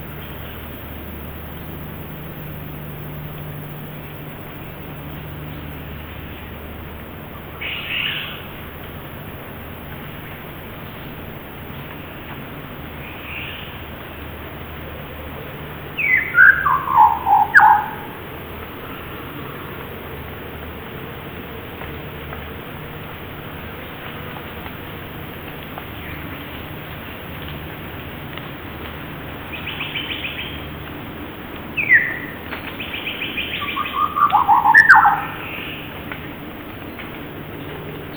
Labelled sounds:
Andaman Shama (Copsychus albiventris)
- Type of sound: song